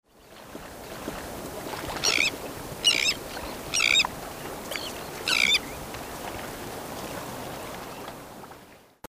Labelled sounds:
Sandwich Tern (Thalasseus sandvicensis)
- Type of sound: call
- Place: Corigliano Calabro, Provincia di Cosenza, Calabria, Italy
- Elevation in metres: 0
- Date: 2018-11-02 12:22